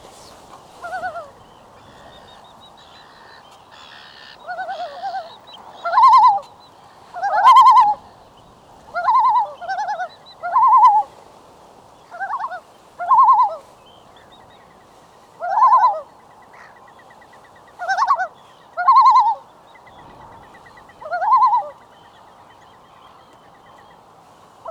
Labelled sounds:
Common Loon (Gavia immer)
- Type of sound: call
- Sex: female
- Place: Northeastern Region, Iceland
- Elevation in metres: 40
- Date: 2018-07-27 06:00